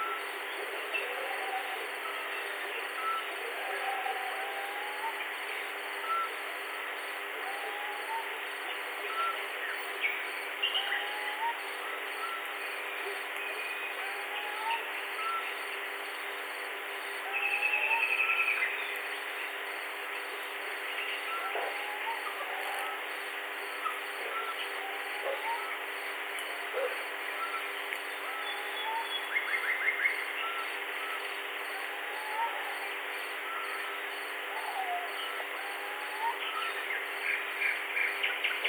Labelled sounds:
Tawny Owl (Strix aluco)
- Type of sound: song